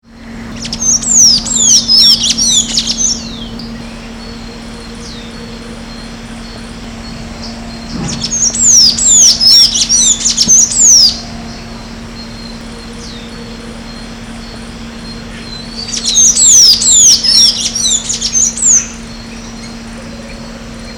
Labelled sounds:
Golden-chevroned Tanager (Thraupis ornata)
- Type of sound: song
- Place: Hotel Donati, Itatiaia NP, Rio de Janeiro state, Brazil
- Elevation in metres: 950
- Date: 1996-11-14